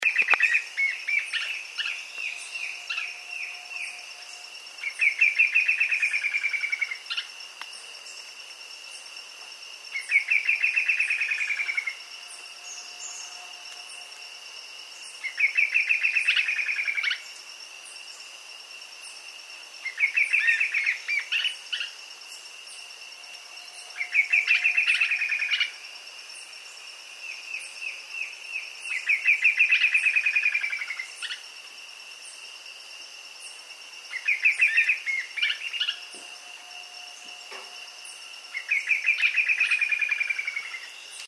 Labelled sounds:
Dusky Antbird (Cercomacroides tyrannina)
- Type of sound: song
- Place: Brownsweg, Brokopondo, Suriname
- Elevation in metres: 480
- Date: 2017-11-12 17:51